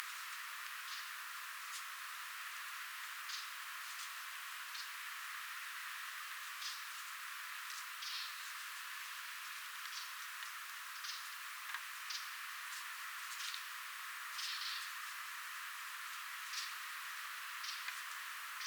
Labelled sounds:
Lesser Whitethroat (Curruca curruca)
- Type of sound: call
- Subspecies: blythi
- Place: Baikal Ringing Station, Tankhoy, Irkutsk, Russian Federation
- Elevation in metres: 440
- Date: 2018-05-19 18:10